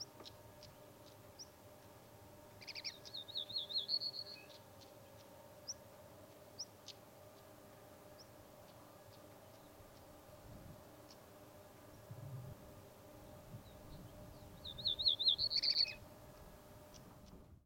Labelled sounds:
Ortolan Bunting (Emberiza hortulana)
- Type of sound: song